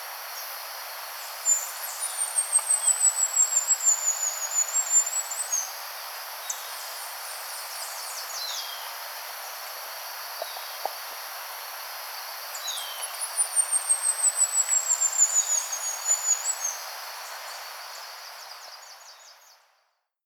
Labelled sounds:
Golden-eyed Flowerpiercer (Diglossa glauca)
- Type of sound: song
- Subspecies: tyrianthina
- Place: Napo: V.Sumaco: 1 km S "Wild Sumaco Lodge", Ecuador
- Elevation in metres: 1500
- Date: 2017-10-13 14:30